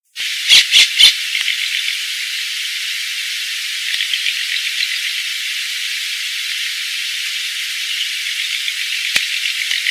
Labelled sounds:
Woodhouse's Scrub Jay (Aphelocoma woodhouseii)
- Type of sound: alarm call, call
- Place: Mt. Ord, Tonto National Forest, Maricopa County, Arizona, United States
- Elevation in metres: 1600
- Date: 2015-03-04 12:30
- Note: Amplification, low and high pass filters used in Audacity. Same individual as XC282860